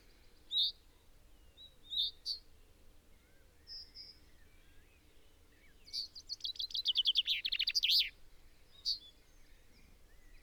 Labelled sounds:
Common Chaffinch (Fringilla coelebs)
- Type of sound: call